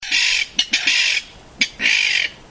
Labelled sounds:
Mangrove Rail (Rallus longirostris)
- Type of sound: alarm call
- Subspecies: berryorum
- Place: Leon, Nicaragua
- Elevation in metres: 2
- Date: 2014-01-25 07:30
- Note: 1 of 2 birds responded to XC165482 play back recorded from one of the birds just minutes before. seen in a mangrove at the edge of a salt work complex. Distance from recording to bird 3 m. Birds had red-orange legs and mandible. The birds responded alarmed, 0:03 seconds